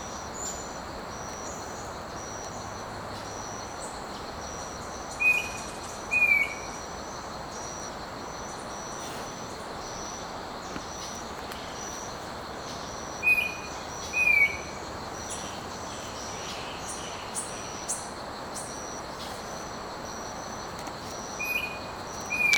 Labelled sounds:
Chestnut-backed Antbird (Poliocrania exsul)
- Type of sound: call